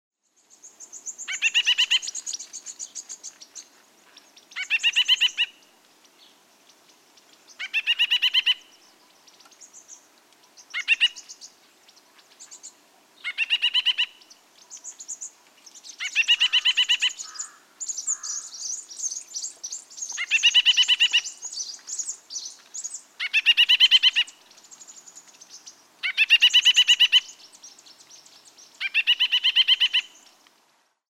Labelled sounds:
Himalayan White-browed Rosefinch (Carpodacus thura)
- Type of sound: song
- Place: Sela pass area, Arrunachal Pradesh, India
- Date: 2018-04-04 07:00